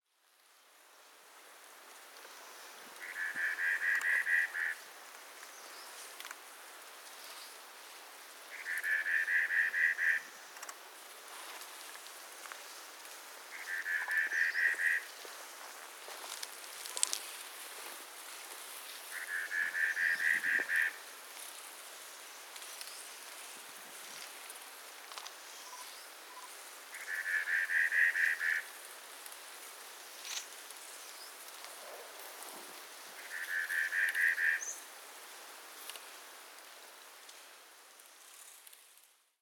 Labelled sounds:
Spot-breasted Parrotbill (Paradoxornis guttaticollis)
- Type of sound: call
- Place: Doi San Ju - Doi Lang (near Malika), Mae Ai District, Chiang Mai, Thailand
- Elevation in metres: 1100
- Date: 2021-12-24 09:30